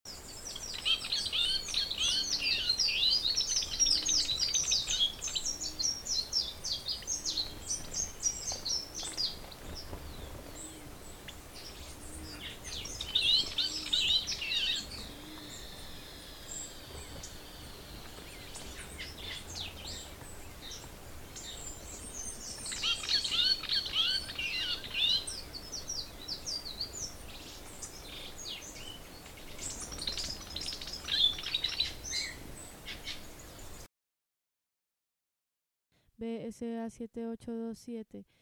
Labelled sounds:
Scarlet-bellied Mountain Tanager (Anisognathus igniventris)
- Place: La Cristalina, Colombia
- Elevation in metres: 3100
- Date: 2002-02-23